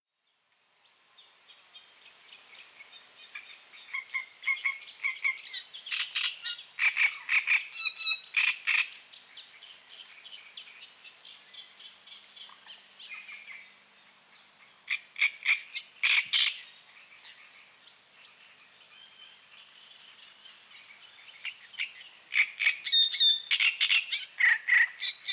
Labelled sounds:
Great Reed Warbler (Acrocephalus arundinaceus)
- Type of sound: song
- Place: Poroszló, Füzesabony District, Heves County, Hungary
- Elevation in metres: 80
- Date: 2021-07-12 6:21